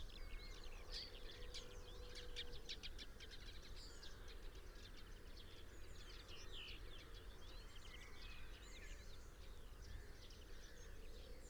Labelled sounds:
Eurasian Tree Sparrow (Passer montanus)
- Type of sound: call, flight call
- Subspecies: montanus
- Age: adult
- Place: Ryedale District (near West Lutton), North Yorkshire, England, United Kingdom
- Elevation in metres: 100
- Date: 2022-06-15 06:17
- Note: Tree sparrow call ... not edited ... background noise